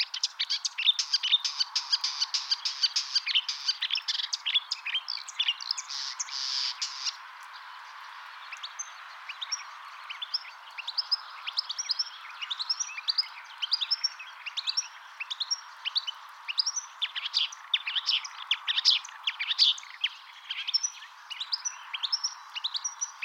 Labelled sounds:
Marsh Warbler (Acrocephalus palustris)
- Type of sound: song